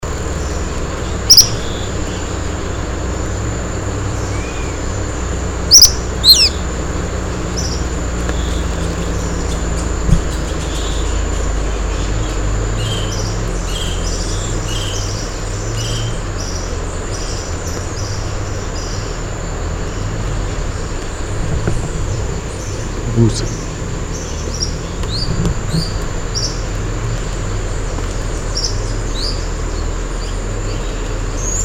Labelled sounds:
Scaly-breasted Hummingbird (Phaeochroa cuvierii)
- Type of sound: song
- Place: Chilamate, Sarapiquí, Heredia, Costa Rica
- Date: 2010-06-20 7:09